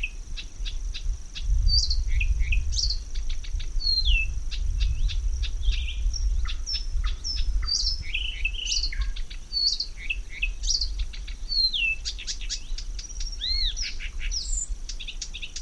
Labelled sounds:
Blyth's Reed Warbler (Acrocephalus dumetorum)
- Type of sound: song